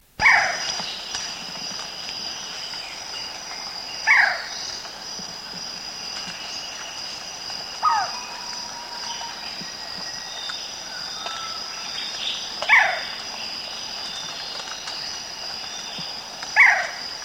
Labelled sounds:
Bornean Banded Pitta (Hydrornis schwaneri)
- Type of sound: call, song
- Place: Sabah; Danum Valley, Rhino Ridge, Malaysia
- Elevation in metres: 600
- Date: 1990-09-26
- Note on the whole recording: Previously published on AVoCet as AV5490. Certainty: 100%. ID determined by: not specifically indicated; recordist normally sees birds recorded and indicates if any question. GPS: rough estimate from Google Earth. same bird seemed to be making most of the calls